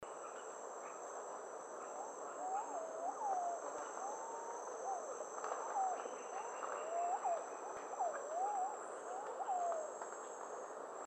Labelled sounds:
Thick-billed Green Pigeon (Treron curvirostra)
- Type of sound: song
- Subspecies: smicrus
- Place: North Siberut, Kepulauan Mentawai, West Sumatra, Indonesia
- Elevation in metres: 50
- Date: 2019-08-23 08:55